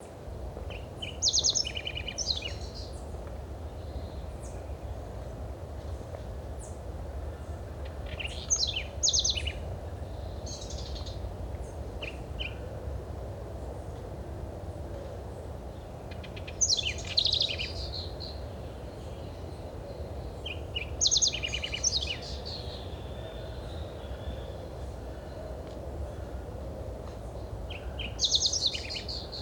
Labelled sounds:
House Wren (Troglodytes aedon)
- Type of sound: song
- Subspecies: musculus
- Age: adult
- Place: Zoológico Municipal de Guarulhos, Guarulhos, São Paulo, Brazil
- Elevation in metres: 750
- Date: 2020-07-08 08:45
- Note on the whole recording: Two birds singing. Recorded with homemade parabolic and cellphone